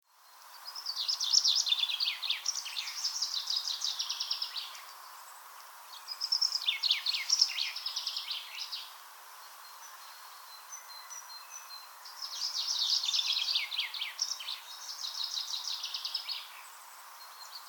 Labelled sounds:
Common Chaffinch (Fringilla coelebs)
- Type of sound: call, song
- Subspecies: coelebs
- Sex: male
- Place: Jolkby, Kirkkonummi, Uusimaa, Finland
- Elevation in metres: 50
- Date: 2014-03-25 06:51